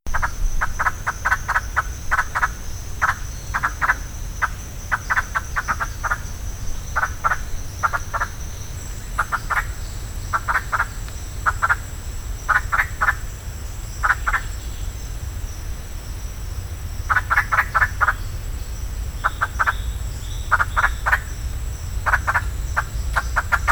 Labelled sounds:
Song Wren (Cyphorhinus phaeocephalus)
- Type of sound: call
- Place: Pipeline Road, Soberania National Park, Panama
- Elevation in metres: 70
- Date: 2017-12-12 10:24
- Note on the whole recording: Calling while foraging about 3 m from me. Calls fade away at the end as the wren flew away